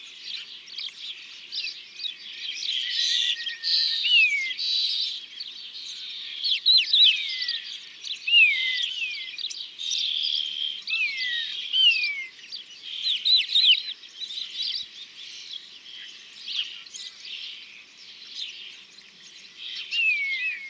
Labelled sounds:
Spotless Starling (Sturnus unicolor)
- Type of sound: alarm call, call, song
- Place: Zaragoza (near Juslibol), Zaragoza, Aragon, Spain
- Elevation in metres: 220
- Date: 2022-05-23 15:00